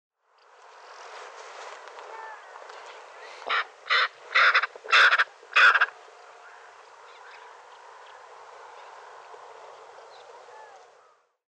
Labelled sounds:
Chestnut-naped Spurfowl (Pternistis castaneicollis)
- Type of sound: song
- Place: Sanetti Plateau, Bale mountains, Ethiopia
- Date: 2015-12-10 6:30